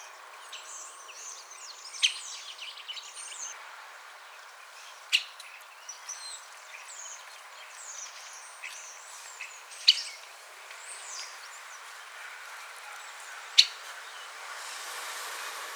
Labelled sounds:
Syrian Woodpecker (Dendrocopos syriacus)
- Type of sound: call
- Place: Okęcie Business Park 01 (near Warszawa), Warszawa, mazowieckie, Poland
- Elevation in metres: 110
- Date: 2019-03-24 07:00